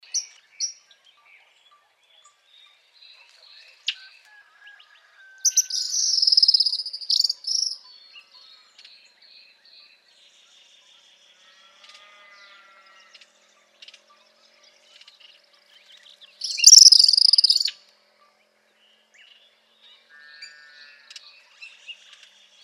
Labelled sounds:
Tropical Kingbird (Tyrannus melancholicus)
- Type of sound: call
- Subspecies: satrapa
- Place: Arroyo Uvalama, Álamos, Sonora, Mexico
- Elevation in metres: 400
- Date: 2018-05-10 06:19
- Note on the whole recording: intermittent periods of excited calling